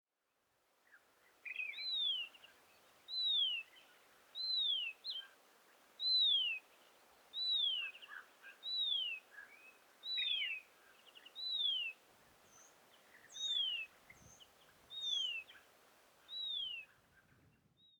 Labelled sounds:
Horsfield's Bronze Cuckoo (Chrysococcyx basalis)
- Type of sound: call
- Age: adult
- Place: Monarto Woodlands, The Rural City of Murray Bridge, South Australia, Australia
- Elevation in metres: 200
- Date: 2021-07-04 10:20
- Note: Bird calling from top of dead tree. Normalise -3.0dB, Noise Reduction 250Hz 12dB, High Pass Filter 400Hz 12dB